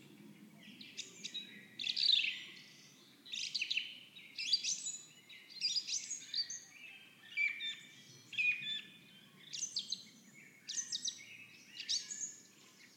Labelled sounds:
Song Thrush (Turdus philomelos)
- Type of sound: song